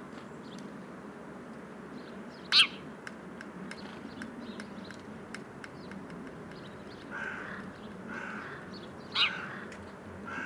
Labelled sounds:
House Sparrow (Passer domesticus)
- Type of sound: call